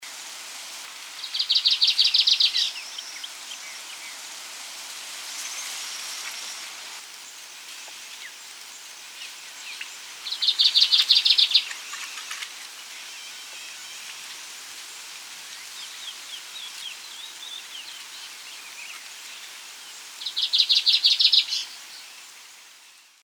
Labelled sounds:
Lined Seedeater (Sporophila lineola)
- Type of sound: song
- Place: Bonito, MS. Serra da Bodoquena, Brazil
- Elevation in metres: 315
- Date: 2000-01-13 10:33
- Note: Marsh, west of Ba’a das Garas. Single bird